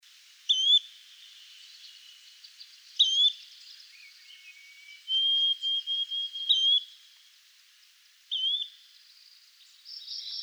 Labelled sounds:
Yellow-bellied Flycatcher (Empidonax flaviventris)
- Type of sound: call
- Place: Luyben Mainline Access Road, Liard Highway, British Columbia, Canada
- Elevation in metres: 500
- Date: 2014-06-16 06:38
- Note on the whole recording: 4th recording of this individual; one of same birds as recorded yesterday, but natural vocalization this time